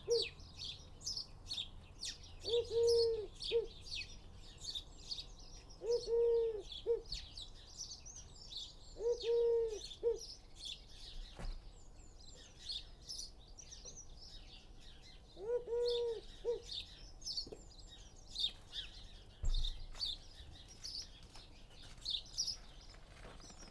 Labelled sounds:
Eurasian Collared Dove (Streptopelia decaocto)